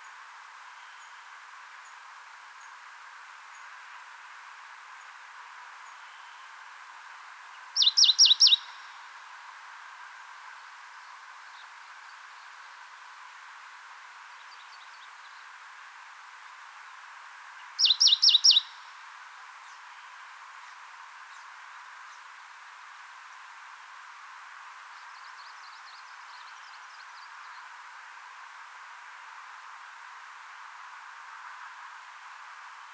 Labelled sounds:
Dusky Warbler (Phylloscopus fuscatus)
- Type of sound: song